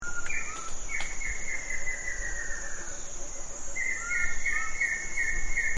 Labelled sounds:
Scarlet-hooded Barbet (Eubucco tucinkae)
- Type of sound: song
- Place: Manu Learning Center, Madre de Dios, Peru
- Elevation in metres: 500
- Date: 2011-06-17 08:26
- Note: same recording session as XC122722. incidental